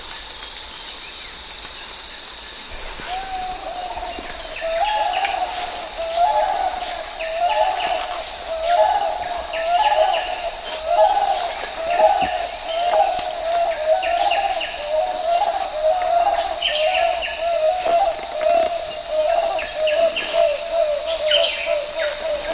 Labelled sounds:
Giant Ibis (Pseudibis gigantea)
- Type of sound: call, song
- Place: Tmat Boey, Preah Vihear Province, Cambodia
- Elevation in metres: 70
- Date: 2015-02-07 07:00